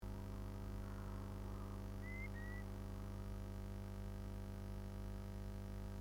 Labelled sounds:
Eurasian Curlew (Numenius arquata)
- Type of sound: nocturnal flight call
- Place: Arrondissement de Lisieux (near Petiville), Calvados, Normandie, France
- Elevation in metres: 20
- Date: 2023-06-23 01:30